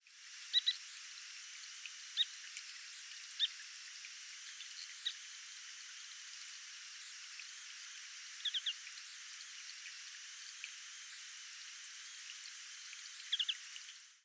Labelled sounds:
Magellanic Tapaculo (Scytalopus magellanicus)
- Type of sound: song
- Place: Av. Los Condores, Farrellones, Chile
- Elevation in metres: 2600
- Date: 2018-01-29 20:00
- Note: The bird sang these calls calmly, meanwhile is moving over the rocks